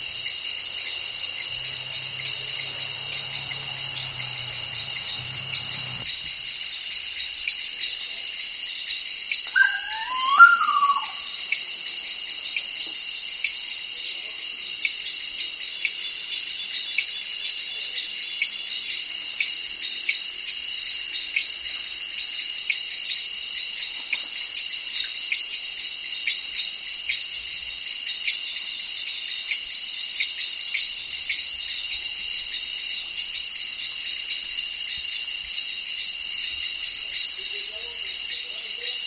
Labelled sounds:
Dusky Megapode (Megapodius freycinet)
- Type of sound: song